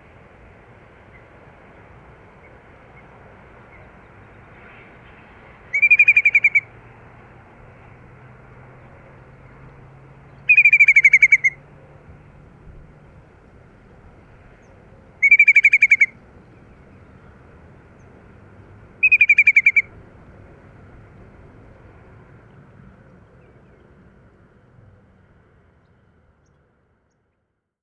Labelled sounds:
Eurasian Whimbrel (Numenius phaeopus)